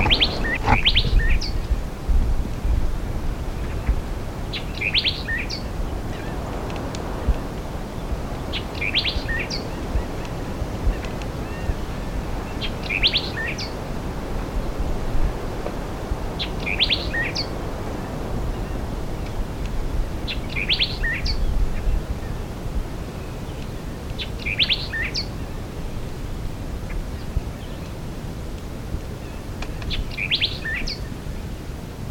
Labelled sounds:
White-eyed Vireo (Vireo griseus)
- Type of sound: song